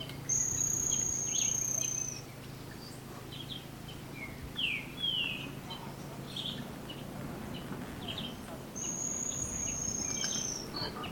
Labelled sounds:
White-barred Piculet (Picumnus cirratus)
- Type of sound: song
- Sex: female
- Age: adult
- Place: Resende, Rio de Janeiro, Brazil
- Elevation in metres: 800
- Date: 2021-09-23 9:02